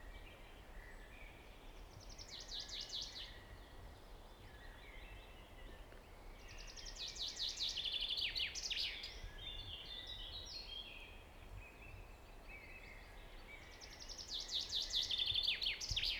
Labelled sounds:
Common Chaffinch (Fringilla coelebs)
- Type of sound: song
- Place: Gmina Rydzyna (near Nowawieś), leszczyński, Wielkopolskie, Poland
- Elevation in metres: 110
- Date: 2020-05-26 15:20